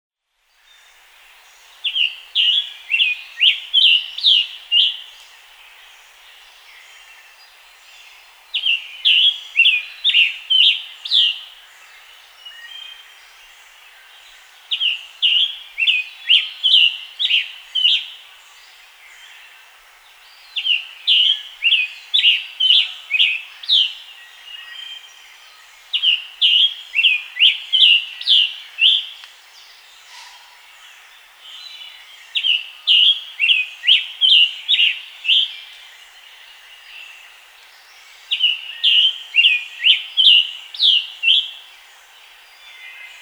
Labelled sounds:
Scarlet Tanager (Piranga olivacea)
- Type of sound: song
- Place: Abington (near Huntingdon Valley), Montgomery, Pennsylvania, United States
- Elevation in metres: 30
- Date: 2014-05-18 06:30